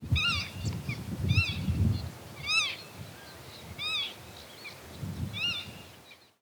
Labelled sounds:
Black-tailed Godwit (Limosa limosa)
- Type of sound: call
- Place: Sapal da Aldeia Nova, Vila Real de Santo António, Faro District, Portugal
- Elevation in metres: 0
- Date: 2022-06-18 08:52